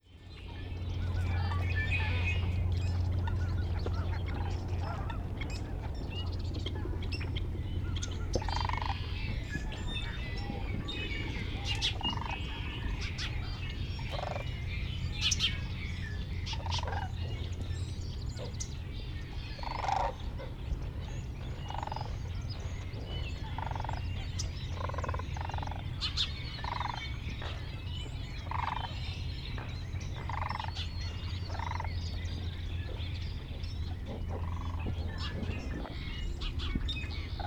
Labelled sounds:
Sandhill Crane (Antigone canadensis)
- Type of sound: flight call
- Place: Merced National Wildlife Refuge, Merced County, California, United States
- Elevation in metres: 30
- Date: 2017-02-12 17:04